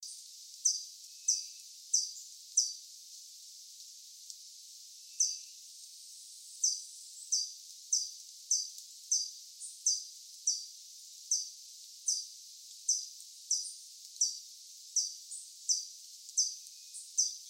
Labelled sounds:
Red-billed Streamertail (Trochilus polytmus)
- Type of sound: call
- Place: Blue Mountains National Park, Portland Parish, Jamaica
- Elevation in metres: 1200
- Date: 2016-03-09 09:30